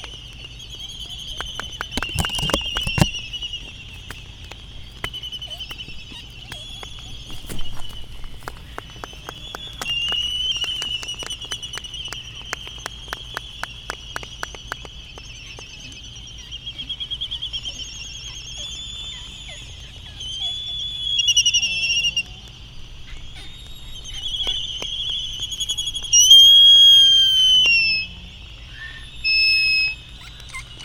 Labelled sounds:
Laysan Albatross (Phoebastria immutabilis)